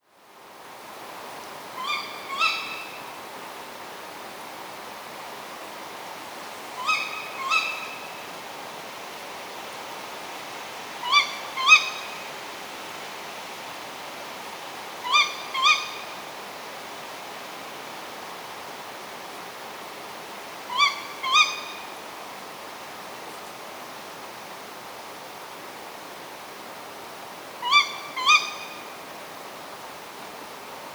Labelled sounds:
Tawny Owl (Strix aluco)
- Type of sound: call
- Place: Mooste, Põlva Parish, Põlva maakond, Estonia
- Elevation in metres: 50
- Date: 2019-09-30 02:30